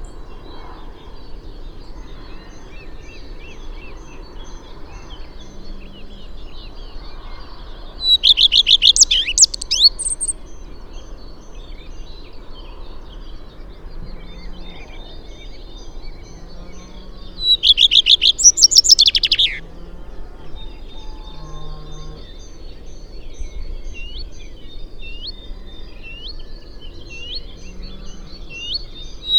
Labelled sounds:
Common Redstart (Phoenicurus phoenicurus)
- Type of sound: song